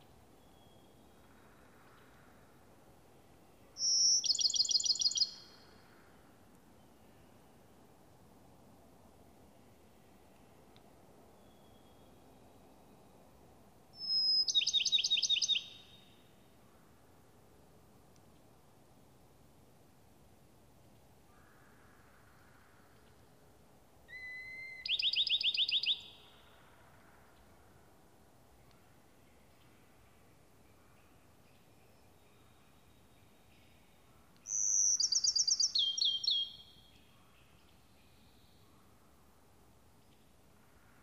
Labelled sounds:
Bachman's Sparrow (Peucaea aestivalis)
- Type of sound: song
- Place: Wright Lake, Franklin Co., FL, United States
- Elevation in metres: 10
- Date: 2018-04-17 08:00
- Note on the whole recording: Singing male perched in Longleaf Pine about 50 feet above ground. Recording not modified. This is the same bird as XC411467, XC411465, XC411727